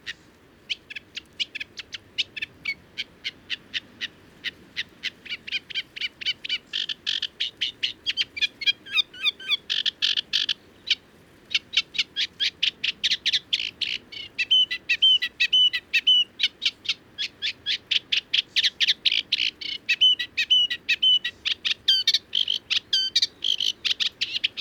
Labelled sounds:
Eurasian Reed Warbler (Acrocephalus scirpaceus)
- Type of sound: song